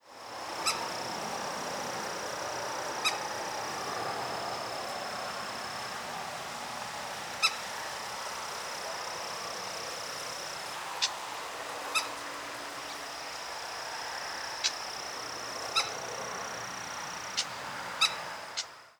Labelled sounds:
Common Moorhen (Gallinula chloropus)
- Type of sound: call
- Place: Douz, Kebili, Tunisia
- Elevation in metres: 40
- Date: 2016-02-12 17:00